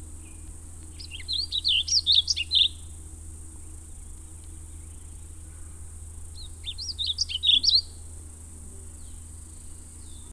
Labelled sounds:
Warbling Vireo (Vireo gilvus)
- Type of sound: song